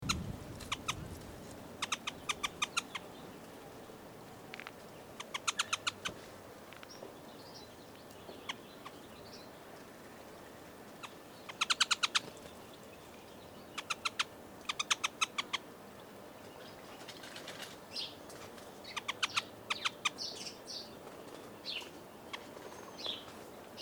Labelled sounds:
Stripe-headed Sparrow (Peucaea ruficauda)
- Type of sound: call
- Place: Tepoztlán, Tepoztlán, Morelos, Mexico
- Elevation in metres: 1900
- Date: 2014-02-14 08:00
- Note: Contact calls